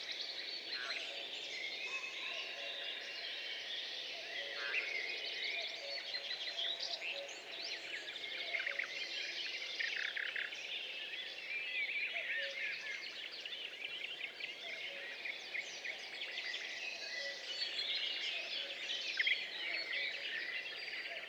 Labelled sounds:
European Nightjar (Caprimulgus europaeus)
- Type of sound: flight call
- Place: Forêt Domaniale des Trois Pignons (near Arbonne-la-Forêt), Seine-et-Marne, Île-de-France, France
- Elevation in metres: 70
- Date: 2020-05-12 06:00